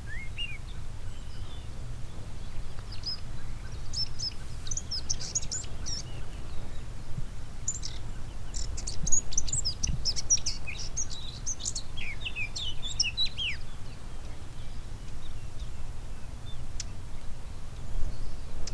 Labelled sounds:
Eurasian Blackcap (Sylvia atricapilla)
- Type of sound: song